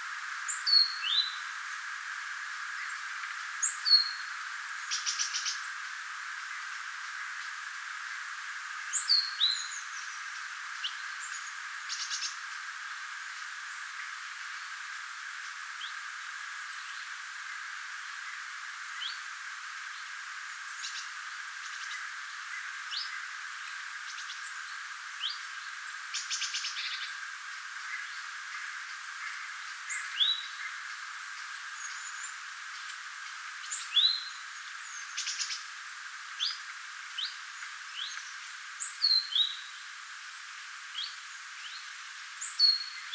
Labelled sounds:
Great Tit (Parus major)
- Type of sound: call